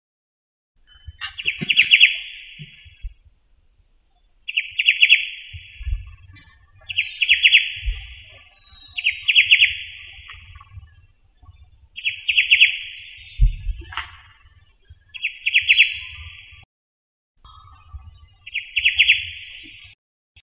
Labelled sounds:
Dalat Shrike-babbler (Pteruthius annamensis)
- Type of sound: song
- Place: Mount Lang Bian, Vietnam
- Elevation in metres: 1900